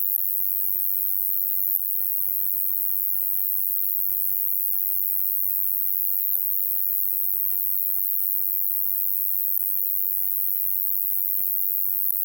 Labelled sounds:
Large Conehead (Ruspolia nitidula)
- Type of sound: calling song